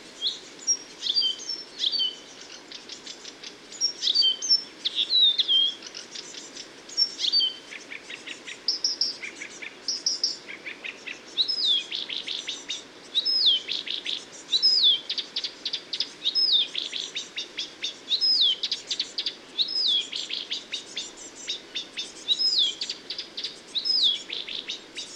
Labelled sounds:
Blyth's Reed Warbler (Acrocephalus dumetorum)
- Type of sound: song